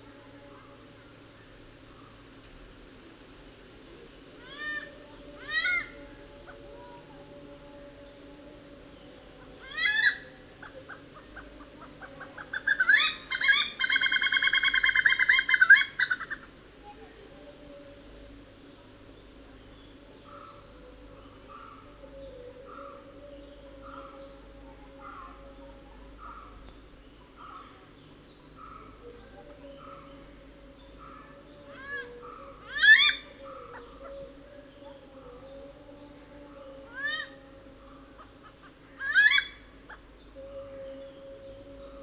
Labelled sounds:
Malabar Grey Hornbill (Ocyceros griseus)
- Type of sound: call